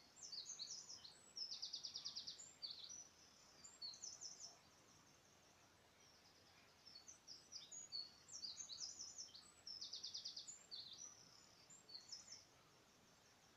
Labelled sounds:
Eurasian Wren (Troglodytes troglodytes)
- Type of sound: Song